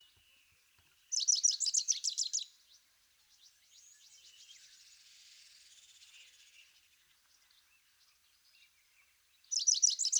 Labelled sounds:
Rufous-crowned Sparrow (Aimophila ruficeps)
- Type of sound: song
- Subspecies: australis
- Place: San Pablo Etla, San Pablo Etla, Oaxaca, Mexico
- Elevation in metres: 1700
- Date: 2021-04-06 07:30